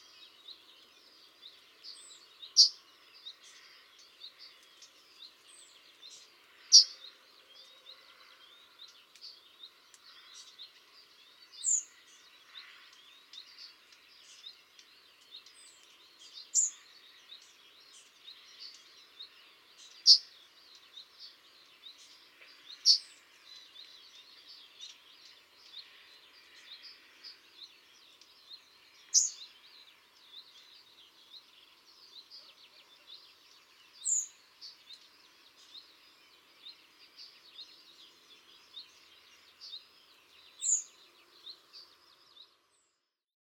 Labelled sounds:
Yellowhammer (Emberiza citrinella)
- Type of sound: call